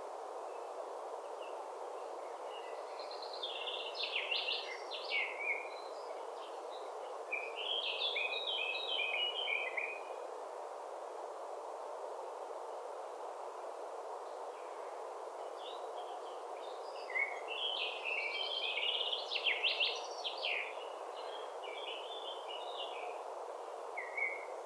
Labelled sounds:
Common Chaffinch (Fringilla coelebs)
- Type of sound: song